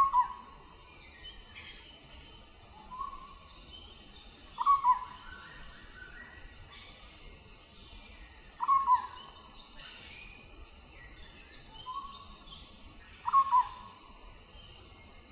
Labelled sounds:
Sunda Scimitar Babbler (Pomatorhinus bornensis)
- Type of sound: song